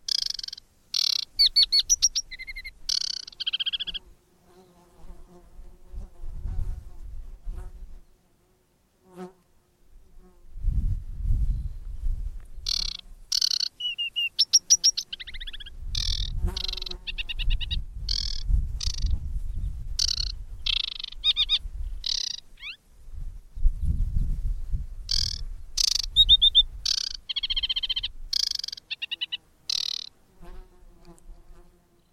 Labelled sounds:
Aquatic Warbler (Acrocephalus paludicola)
- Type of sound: song